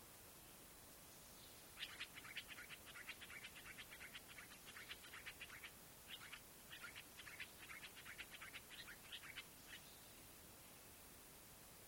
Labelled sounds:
Sumatran Wren-Babbler (Napothera albostriata)